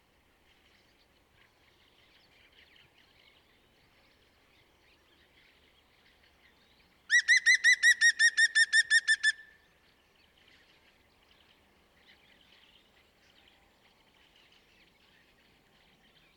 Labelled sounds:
European Green Woodpecker (Picus viridis)
- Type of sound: song